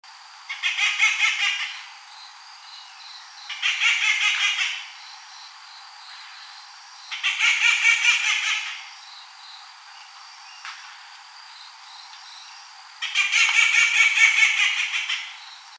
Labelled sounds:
Rufous Treepie (Dendrocitta vagabunda)
- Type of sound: alarm call
- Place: Tambon Mae San, Amphoe Hang Chat, Chang Wat Lampang, Thailand
- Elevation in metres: 300
- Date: 2017-01-01 09:00